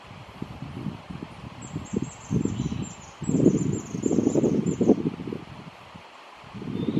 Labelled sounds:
Black-capped Tyrannulet (Phyllomyias nigrocapillus)
- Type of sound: song
- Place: V/Hidraulica Sibundoy, Putumayo, Colombia
- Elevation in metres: 2500
- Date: 2015-05-15 11:00